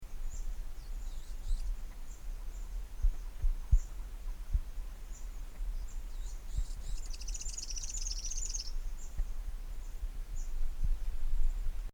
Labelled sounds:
Variegated Fairywren (Malurus lamberti)
- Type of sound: song
- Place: Mogo Creek, Yengo National Park, New South Wales, Australia
- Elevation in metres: 240